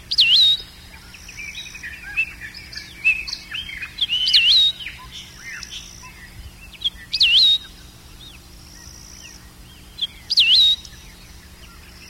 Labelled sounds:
Wedge-tailed Grass Finch (Emberizoides herbicola)
- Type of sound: song